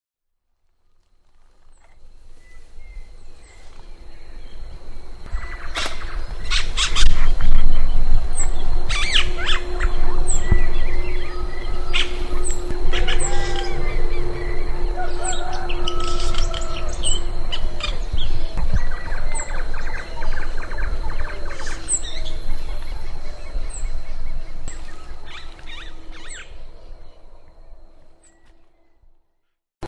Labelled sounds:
Yellow-rumped Cacique (Cacicus cela)
- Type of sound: call
- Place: Chapada dos Guimarães, Mato Grosso state, Brazil
- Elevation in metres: 700
- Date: 2011-06-08 06:30